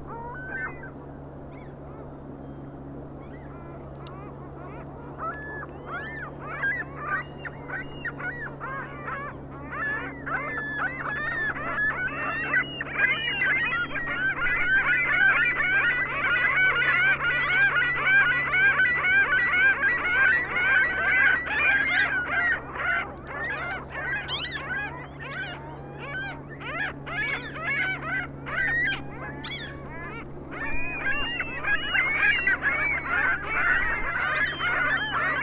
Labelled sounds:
Ring-billed Gull (Larus delawarensis)
- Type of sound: call